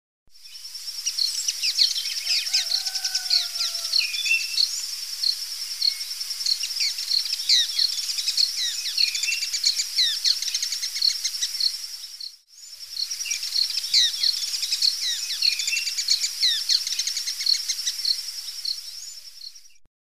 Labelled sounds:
Spot-fronted Swift (Cypseloides cherriei)
- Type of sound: flight call, flight calls
- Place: Pichincha: above 'Tinalandia', Ecuador
- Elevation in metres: 1225